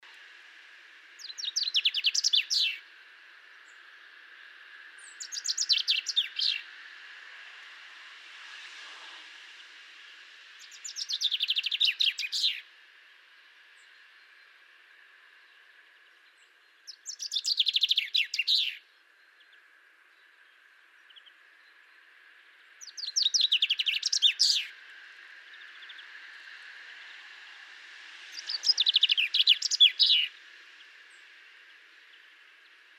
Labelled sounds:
Common Chaffinch (Fringilla coelebs)
- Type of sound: song
- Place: Mammendorf, Oberbayern, Bayern, Germany
- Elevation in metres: 550
- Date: 2017-03-04 08:30